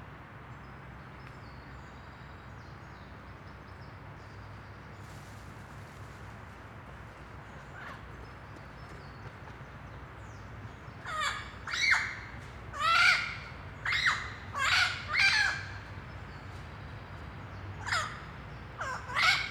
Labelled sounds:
Yellow-headed Amazon (Amazona oratrix)
- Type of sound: call